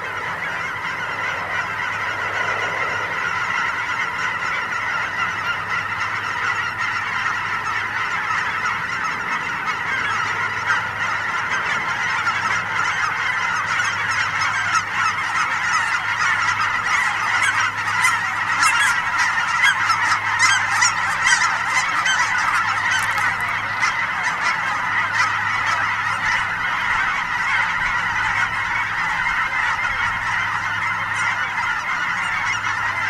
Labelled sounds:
Cackling Goose (Branta hutchinsii)